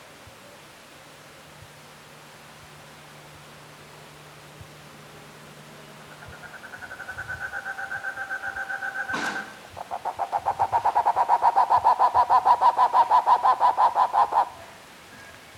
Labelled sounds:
Long-tufted Screech Owl (Megascops sanctaecatarinae)
- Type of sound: song